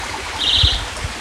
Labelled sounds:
Puaiohi (Myadestes palmeri)
- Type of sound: begging call
- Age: juvenile
- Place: Alakai Wildnerness Preserve, Halepaakai Stream, Kauai, Hawaii, United States
- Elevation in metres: 1300
- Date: 2006-05-27 09:30
- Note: A single call from a juvenile begging from an adult, in dense vegetation along a stream. Converted from .wav to mp3 with Audacity